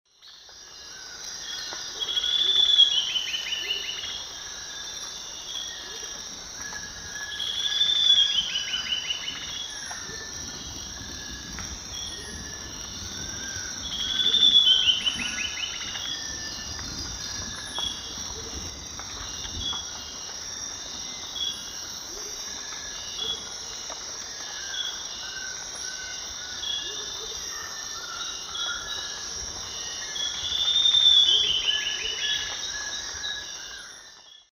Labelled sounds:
Black-tailed Leaftosser (Sclerurus caudacutus)
- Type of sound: song
- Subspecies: brunneus
- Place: Sucumbíos: 'La Selva Jungle Lodge', n bank Río Napo, Ecuador
- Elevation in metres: 220